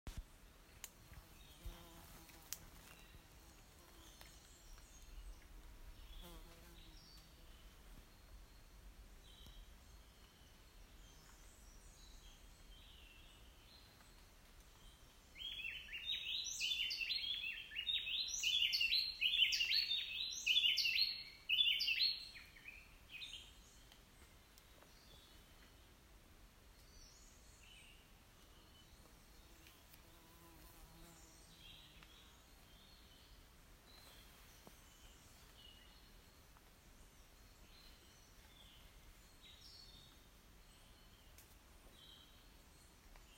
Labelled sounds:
Grey-breasted Wood Wren (Henicorhina leucophrys)
- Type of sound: song
- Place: Cosanga, Quijos, Provincia de Napo, Ecuador
- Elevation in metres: 2100
- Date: 2020-03-01 14:51
- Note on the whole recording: I head this bird from a trail through primary forest and it was calling from ground/mid level